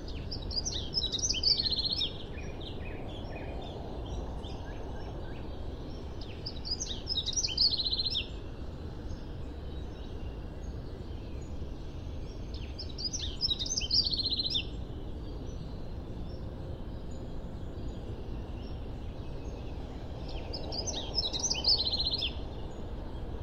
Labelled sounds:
House Wren (Troglodytes aedon)
- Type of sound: song